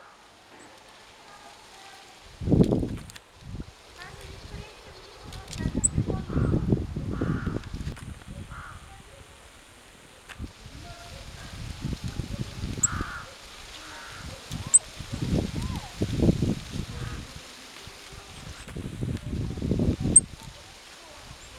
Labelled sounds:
Coal Tit (Periparus ater)
- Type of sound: call